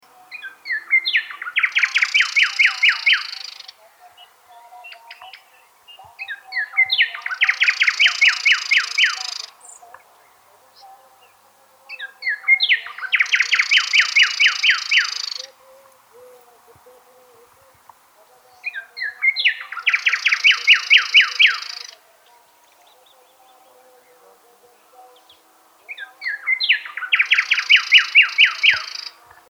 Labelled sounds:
Abyssinian Catbird (Sylvia galinieri)
- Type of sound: song
- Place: Dinsho, Bale Mnts, Ethiopia
- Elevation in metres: 3200
- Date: 2015-12-13